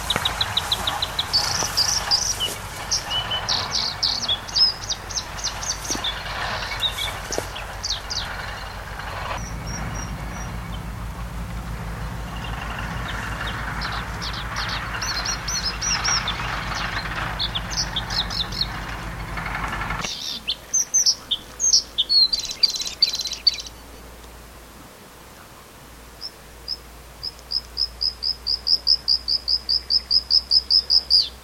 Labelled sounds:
Bluethroat (Luscinia svecica)
- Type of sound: song
- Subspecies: kobdensis
- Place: Bosten Hu, Bayingolin Mongol Autonomous Prefecture, Xinjiang, China
- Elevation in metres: 1000
- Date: 2016-06-30 08:30